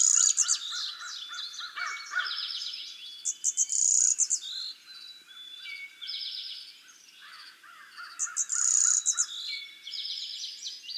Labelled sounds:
Blue-winged Warbler (Vermivora cyanoptera)
- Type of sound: song